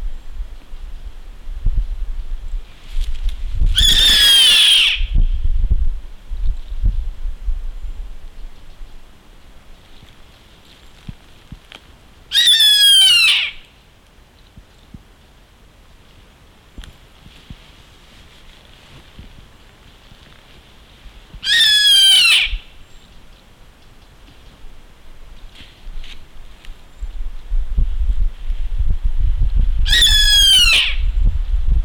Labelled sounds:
Chimango Caracara (Milvago chimango)
- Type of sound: call